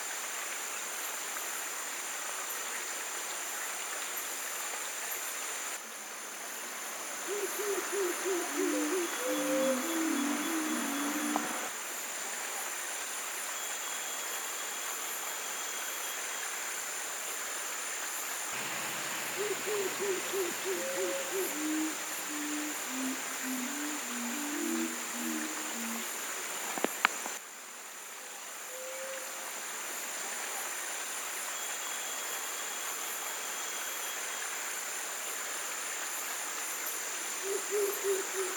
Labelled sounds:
Spectacled Imperial Pigeon (Ducula perspicillata)